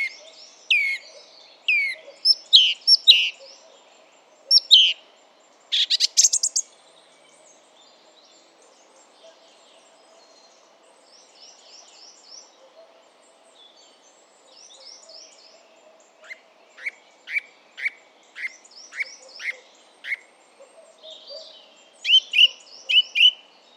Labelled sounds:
Song Thrush (Turdus philomelos)
- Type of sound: song